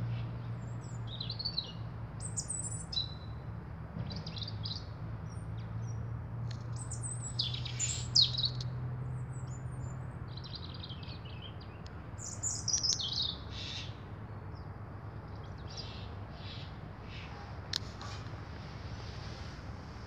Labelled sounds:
European Robin (Erithacus rubecula)